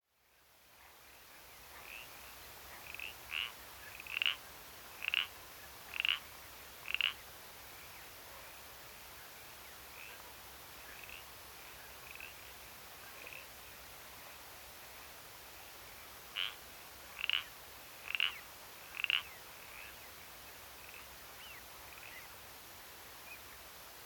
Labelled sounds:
Iberian parsley frog (Pelodytes ibericus)
- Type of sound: advertisement call
- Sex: male
- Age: adult
- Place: El Condado (near El Rocío), Huelva, Andalucía, Spain
- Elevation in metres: 0
- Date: 2018-12-03
- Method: in the hand
- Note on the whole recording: grabación colectada antes de amanecer. Hábitat de marisma somera con vegetación de almajo y algún taray en los alrededores